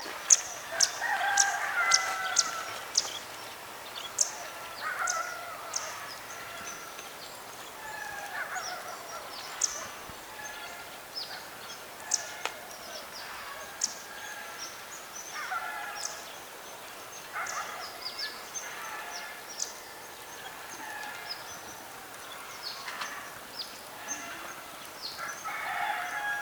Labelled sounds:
Paddyfield Pipit (Anthus rufulus)
- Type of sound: call
- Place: Otan, Semau Island, Indonesia
- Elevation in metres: 50
- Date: 2012-08-12 07:00